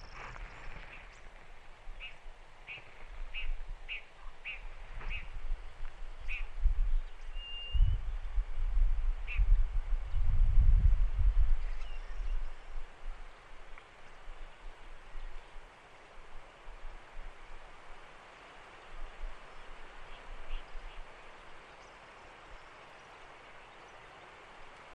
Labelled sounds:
Red-backed Shrike (Lanius collurio)
- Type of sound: call